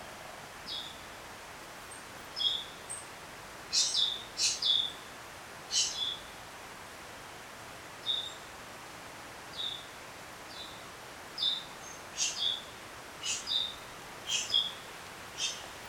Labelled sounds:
Azure-hooded Jay (Cyanolyca cucullata)
- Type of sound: call